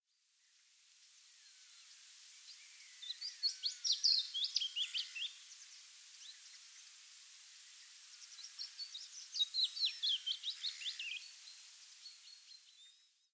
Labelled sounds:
Willow Warbler (Phylloscopus trochilus)
- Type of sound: song
- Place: Groessen, Duiven, Gelderland, Netherlands
- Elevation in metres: 0
- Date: 2016-09-02 09:12